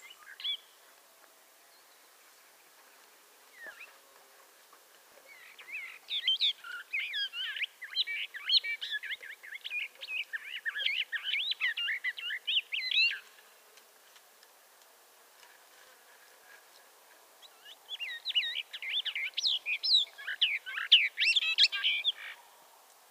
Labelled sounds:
Grey Thrasher (Toxostoma cinereum)
- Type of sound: song